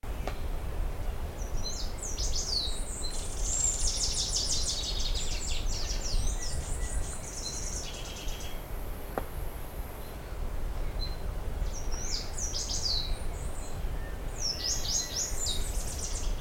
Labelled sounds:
Dusky-headed Brushfinch (Atlapetes fuscoolivaceus)
- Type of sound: call, song
- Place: PNN Cueva de los Guácharos, Acevedo, Huila, Colombia
- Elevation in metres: 1810
- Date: 2001-11-01